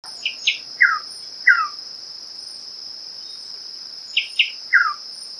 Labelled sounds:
Long-billed Wren (Cantorchilus longirostris)
- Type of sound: song
- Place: Vila residencial usina GPS Copel, Antonina, Paraná, Brazil
- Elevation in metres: 130
- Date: 2017-11-08 07:41